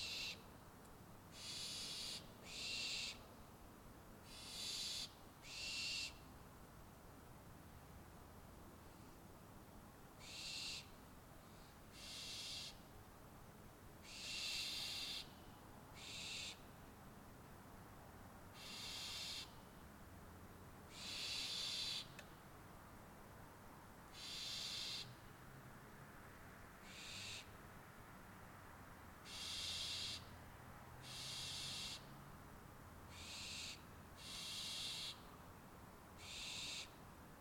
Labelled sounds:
Western Barn Owl (Tyto alba)